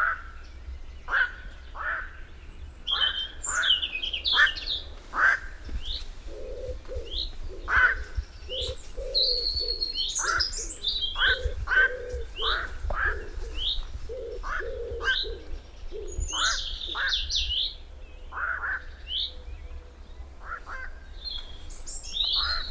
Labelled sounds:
Black-crowned Night Heron (Nycticorax nycticorax)
- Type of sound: call